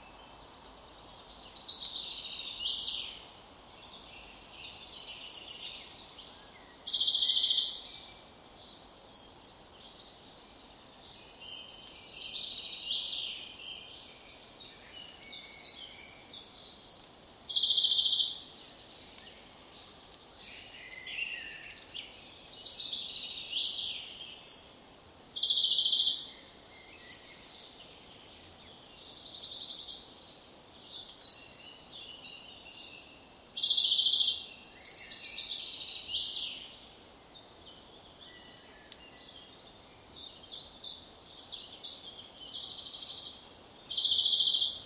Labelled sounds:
Western Bonelli's Warbler (Phylloscopus bonelli)
- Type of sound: song